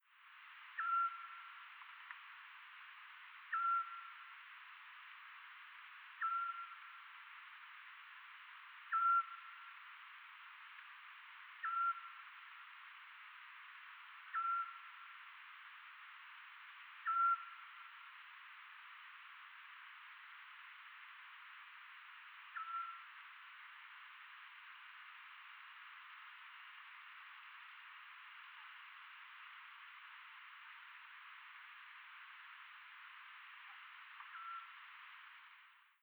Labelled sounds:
Eurasian Scops Owl (Otus scops)
- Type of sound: song
- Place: Apt, Vaucluse, Provence-Alpes-Côte d'Azur, France
- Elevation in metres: 400
- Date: 2018-07-24 22:37
- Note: Habitat: outskirts of town, gardens with trees, agricultural plots